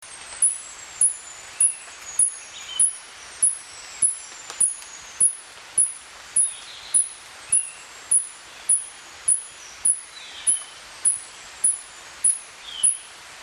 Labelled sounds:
Speckled Hummingbird (Adelomyia melanogenys)
- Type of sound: call
- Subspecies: melanogenys
- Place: Sector Colibrí, Cordillera del Cóndor (Zamora Chinchipe), Ecuador
- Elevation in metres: 1400
- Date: 2012-11-16 07:00